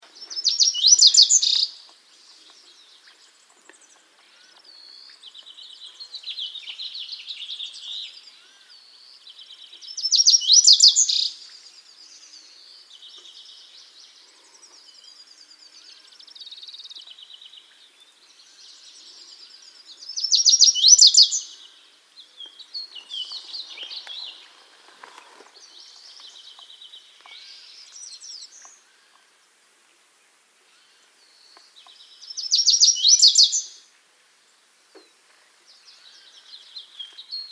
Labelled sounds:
Lazuli Bunting (Passerina amoena)
- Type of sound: song
- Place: Mix Canyon, Solano County, California, United States
- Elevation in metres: 280
- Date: 2023-05-09 08:50